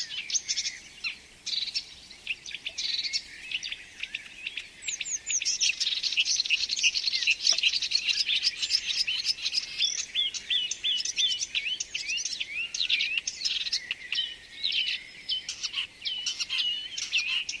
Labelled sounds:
Marsh Warbler (Acrocephalus palustris)